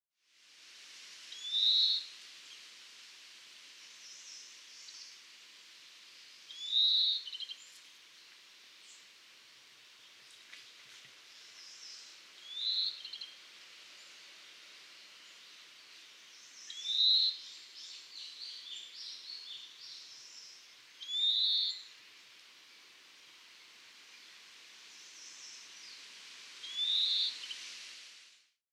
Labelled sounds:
Grey-capped Greenfinch (Chloris sinica)
- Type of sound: song
- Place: Tairo-Ike, Miyakejima, Japan
- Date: 2015-05-21 11:00